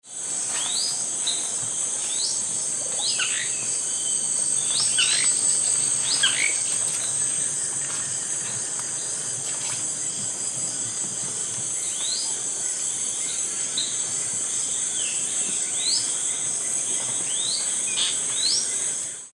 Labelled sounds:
Blue-crowned Manakin (Lepidothrix coronata)
- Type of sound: call
- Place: Pantiacolla Lodge, Madre de Dios, Peru
- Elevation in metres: 420
- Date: 2019-09-28 16:30
- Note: Primary forest